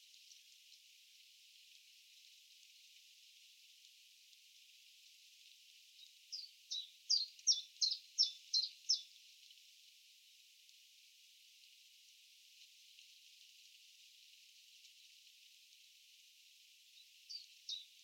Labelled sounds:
Common Chiffchaff (Phylloscopus collybita)
- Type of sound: song